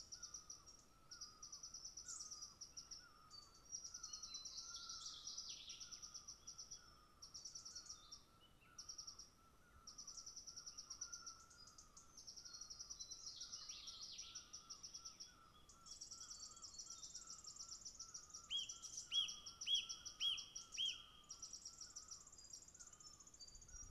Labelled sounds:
Himalayan Cutia (Cutia nipalensis)
- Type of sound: call